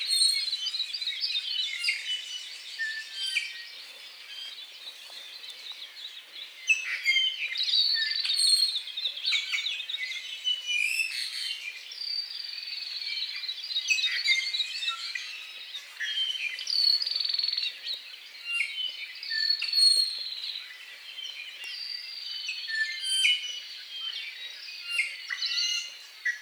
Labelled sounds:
Hawaii Akepa (Loxops coccineus)